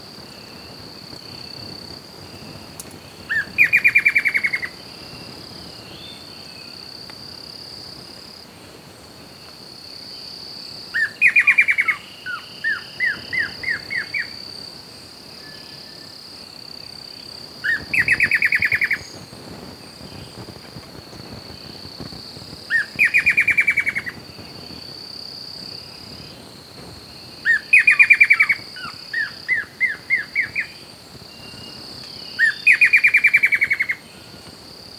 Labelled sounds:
Blackish Antbird (Cercomacroides nigrescens)
- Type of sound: song